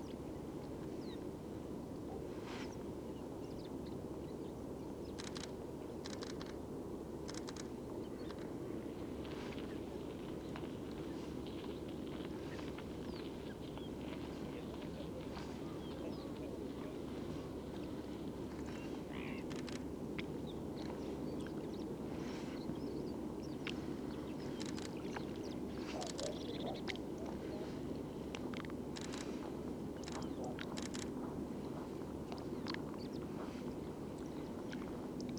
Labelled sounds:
Horned Lark (Eremophila alpestris)
- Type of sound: song